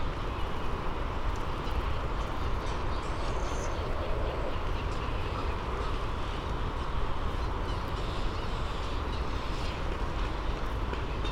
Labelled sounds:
Bonin Petrel (Pterodroma hypoleuca)